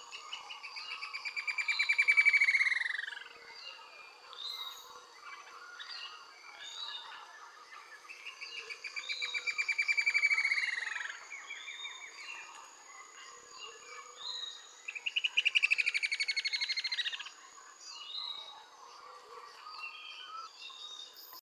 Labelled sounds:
Straight-billed Woodcreeper (Dendroplex picus)
- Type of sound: song